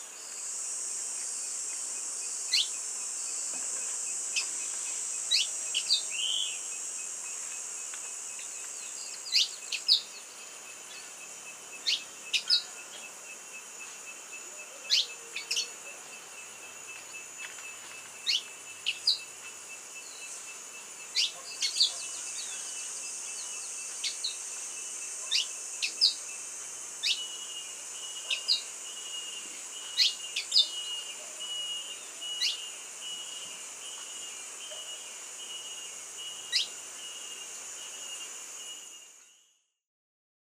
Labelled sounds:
Yellow-tufted Dacnis (Dacnis egregia)
- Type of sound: call